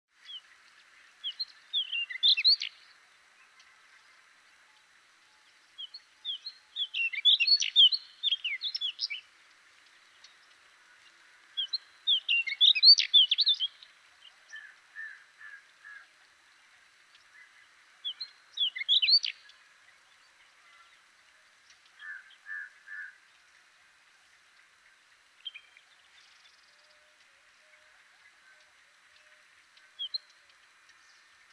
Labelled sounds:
Pied Bush Chat (Saxicola caprata)
- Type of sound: song
- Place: Keoladeo National Park, Bharatpur, Rajasthan, India
- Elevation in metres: 170
- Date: 2019-02-19 13:30